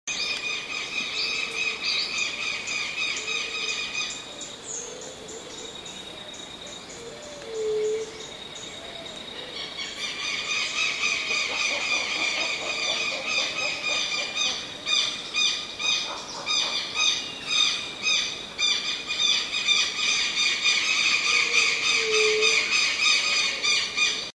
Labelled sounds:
Southern Lapwing (Vanellus chilensis)
- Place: PROCOSARA, PN San Rafael, Paraguay
- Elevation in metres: 200
- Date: 2007-06-19 17:56